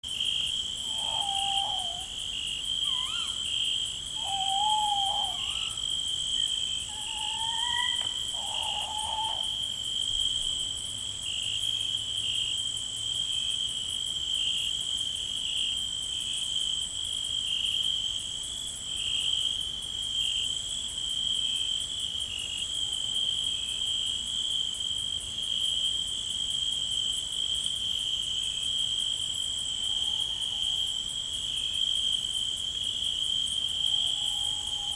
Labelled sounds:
Tawny Owl (Strix aluco)
- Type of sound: call
- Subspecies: willkonskii
- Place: Abchasia, Pizunda, Georgia
- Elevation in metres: 80
- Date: 2014-08-20 21:00